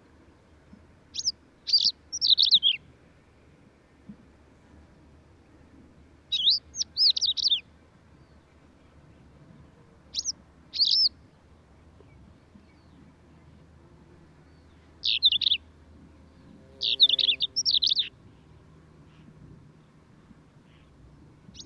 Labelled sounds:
Pied Wheatear (Oenanthe pleschanka)
- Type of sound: song